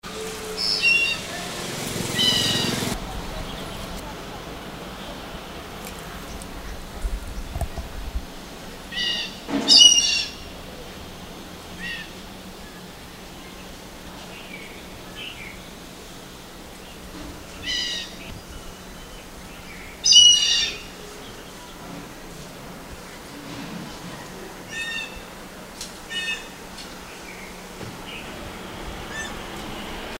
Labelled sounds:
Indian Grey Hornbill (Ocyceros birostris)
- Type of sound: call, song
- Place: Jim Corbett National Park, Uttarkhand, India
- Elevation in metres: 600
- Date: 2011-03-03
- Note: Two birds in a leafless tree next to the road